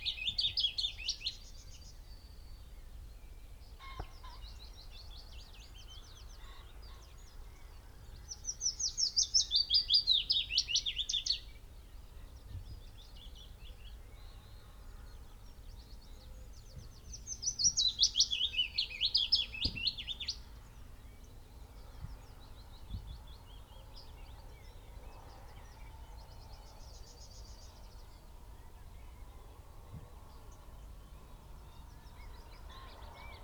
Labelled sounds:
Willow Warbler (Phylloscopus trochilus)
- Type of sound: song